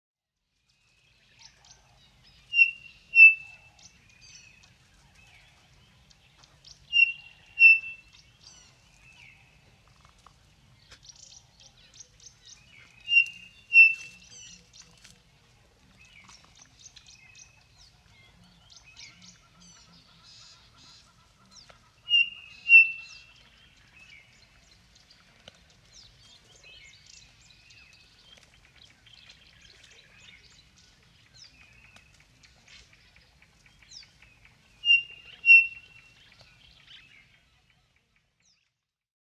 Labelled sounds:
Chinspot Batis (Batis molitor)
- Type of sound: song
- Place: Manyeleti Game Reserve, South Africa
- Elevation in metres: 360
- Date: 2023-08-31 07:00